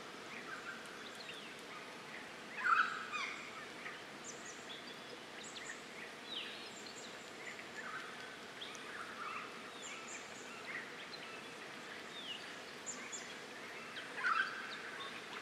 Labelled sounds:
Noisy Friarbird (Philemon corniculatus)